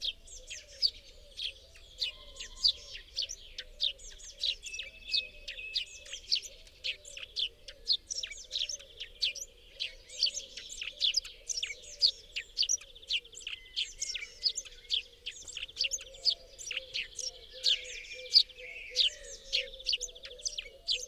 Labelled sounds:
Eurasian Blue Tit (Cyanistes caeruleus)
- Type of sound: song